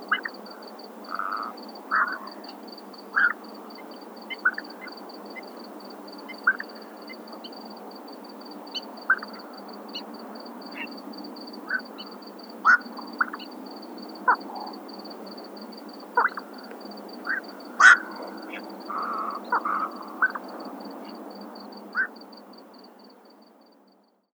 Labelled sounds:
Lichtenstein's Sandgrouse (Pterocles lichtensteinii)